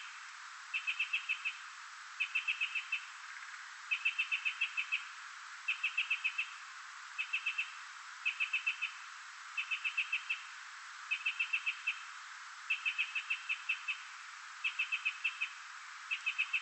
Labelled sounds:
Red Crossbill (Loxia curvirostra)
- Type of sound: call